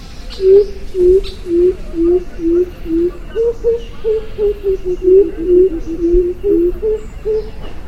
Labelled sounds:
Blue-headed Coucal (Centropus monachus)
- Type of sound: duet, song
- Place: Kamembe, Rwanda
- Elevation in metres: 1500
- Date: 2008-05-25 12:51